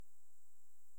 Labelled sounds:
Dark Bush-cricket (Pholidoptera griseoaptera)
- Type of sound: calling song
- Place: Vaals, Vijlen, Groenenweg, Netherlands
- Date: 2017-09-17 06:30